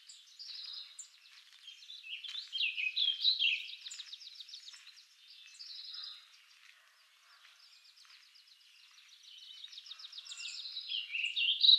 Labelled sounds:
Warbling Vireo (Vireo gilvus)
- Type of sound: song